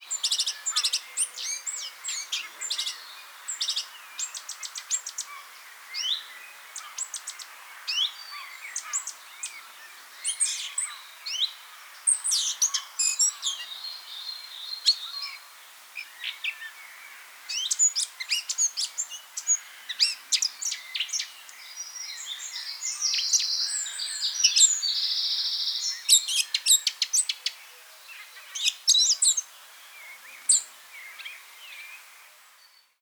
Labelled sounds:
Eurasian Blackcap (Sylvia atricapilla)
- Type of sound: song
- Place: Dunes of Texel National Park (near De Cocksdorp), Texel, North Holland, Netherlands
- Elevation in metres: 0
- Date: 2015-04-26 13:00